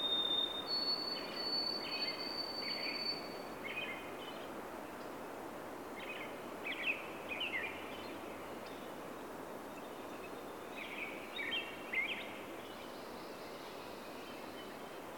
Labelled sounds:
White-throated Sparrow (Zonotrichia albicollis)
- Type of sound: song